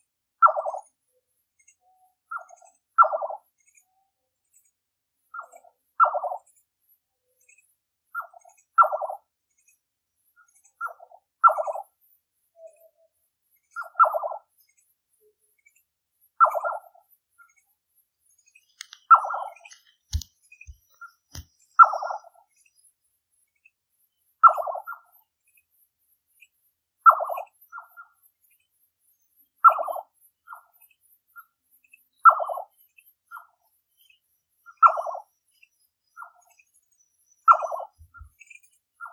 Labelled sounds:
Jerdon's Nightjar (Caprimulgus atripennis)
- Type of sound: call